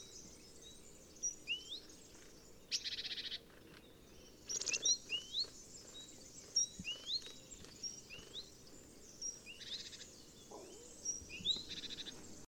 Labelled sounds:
Great Tit (Parus major)
- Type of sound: call